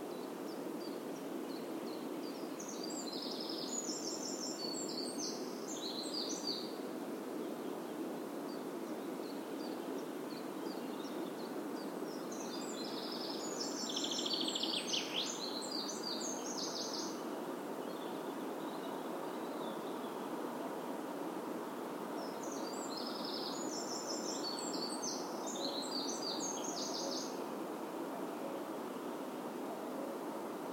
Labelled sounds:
Eurasian Wren (Troglodytes troglodytes)
- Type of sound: song